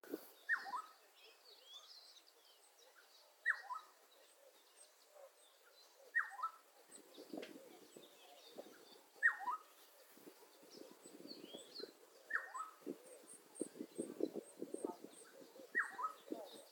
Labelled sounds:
Black-headed Oriole (Oriolus larvatus)
- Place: Aberdeen Plain (near Addo), Sarah Baartman District Municipality, Eastern Cape, South Africa
- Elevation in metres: 140
- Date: 2023-12-23 17:30